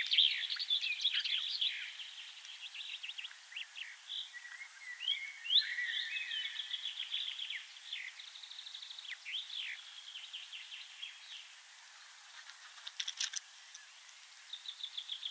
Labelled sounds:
Common Blackbird (Turdus merula)
- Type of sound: song